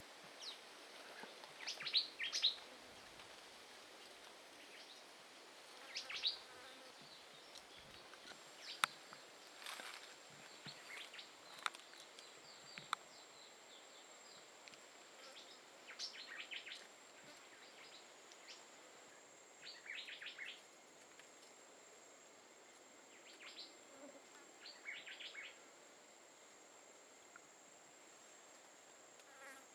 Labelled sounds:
Melanesian Whistler (Pachycephala chlorura)
- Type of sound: song
- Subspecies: chlorura
- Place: Ipota gardens, Vanuatu
- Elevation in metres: 45
- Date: 2020-12-26 14:45